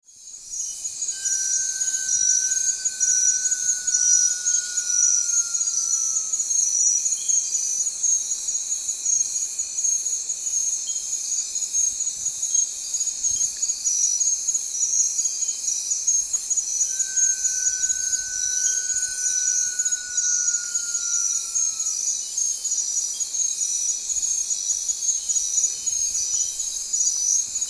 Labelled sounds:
White-winged Potoo (Nyctibius leucopterus)
- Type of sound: song
- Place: Mana, piste ONF Dardanelles, French Guiana
- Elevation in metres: 20
- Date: 2010-09-02